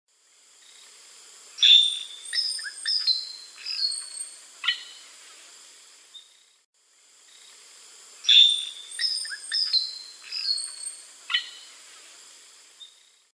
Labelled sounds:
Giant Cowbird (Molothrus oryzivorus)
- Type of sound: song
- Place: Orellana: 'Yuturi Lodge', s-bank Río Napo, Ecuador
- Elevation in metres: 220